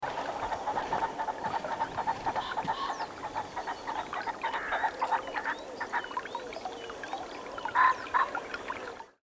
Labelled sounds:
Common Pheasant (Phasianus colchicus)
- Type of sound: call
- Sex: male
- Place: Stange, Hedmark, Norway
- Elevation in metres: 150
- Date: 2017-04-15 06:12